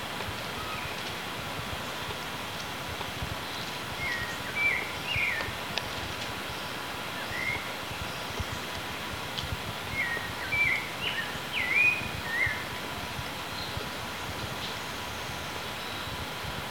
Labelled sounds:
Clay-colored Thrush (Turdus grayi)
- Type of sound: song